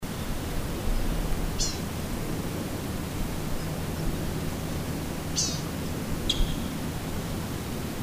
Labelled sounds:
Blue-grey Gnatcatcher (Polioptila caerulea)
- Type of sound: call
- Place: Rancho Palos Verdes, Los Angeles County, California, United States
- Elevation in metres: 260
- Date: 2015-08-05 09:00